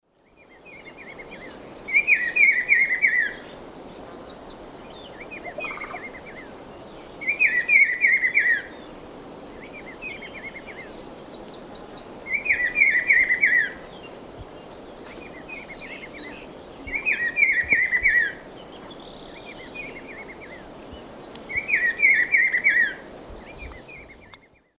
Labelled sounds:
Black-billed Peppershrike (Cyclarhis nigrirostris)
- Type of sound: song
- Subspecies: nigrirostris
- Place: Napo: 'Cabañas San Isidro', 1-2 km SW Cosanga, Ecuador
- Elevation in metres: 2050
- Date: 2004-01-22